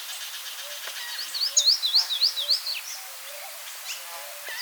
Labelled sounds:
Cinnamon-rumped Seedeater (Sporophila torqueola)
- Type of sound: song
- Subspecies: atriceps
- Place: Paredones, Ahome, Sinaloa, Mexico
- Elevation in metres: 0
- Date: 2020-07-01 07:00